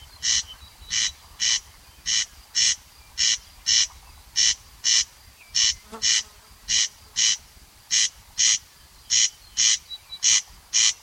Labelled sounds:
Corn Crake (Crex crex)
- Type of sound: song